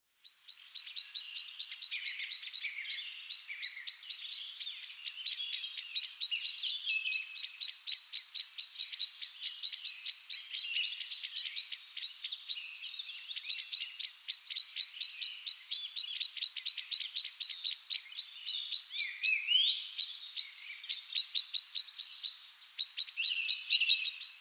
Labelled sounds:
Common Blackbird (Turdus merula)
- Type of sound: alarm call
- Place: Vanhankaupunginlahti, Helsinki, Uusimaa, Finland
- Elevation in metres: 0
- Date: 2020-04-16 20:30